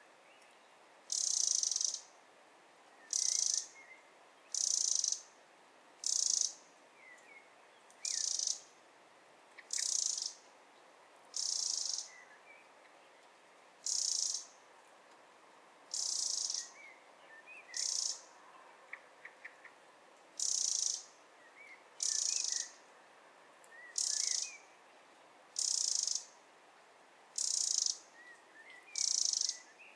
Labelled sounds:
Eurasian Wren (Troglodytes troglodytes)
- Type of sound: call